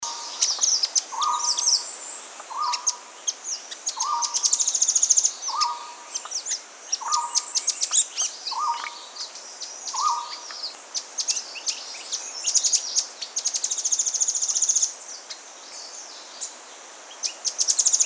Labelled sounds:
Yellow-billed Nuthatch (Sitta solangiae)
- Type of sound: song
- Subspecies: fortior
- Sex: male
- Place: east of Ho Tuyen Lam Lake, Dalat Plateau, Lam Ha District, Lâm Đồng, Vietnam
- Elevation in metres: 1500
- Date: 2014-03-08 11:03